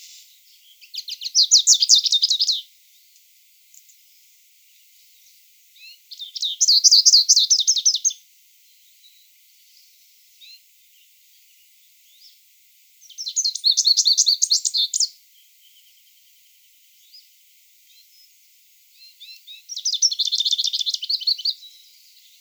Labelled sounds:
American Goldfinch (Spinus tristis)
- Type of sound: song
- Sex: male
- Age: adult
- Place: Elk Creek Ridge Road, Dora, Coos County, Oregon, United States
- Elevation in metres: 140
- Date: 2021-05-07 12:24